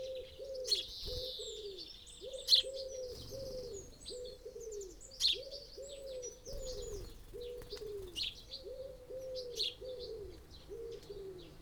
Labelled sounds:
House Sparrow (Passer domesticus)
- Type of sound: call
- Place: Ryedale District (near Helperthorpe), North Yorkshire, England, United Kingdom
- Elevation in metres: 80
- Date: 2013-07-23 05:55
- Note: House sparrow call ... not filtered ... parabolic